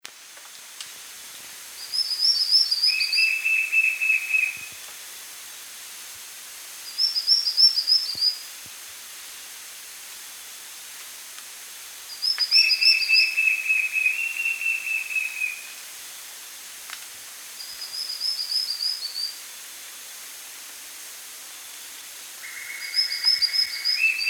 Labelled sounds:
White-shouldered Fire-eye (Pyriglena leucoptera)
- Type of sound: song
- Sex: female, male
- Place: Itatiaia National Park. Rio Maromba trail, Brazil
- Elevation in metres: 2400
- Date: 1997-05-24 08:13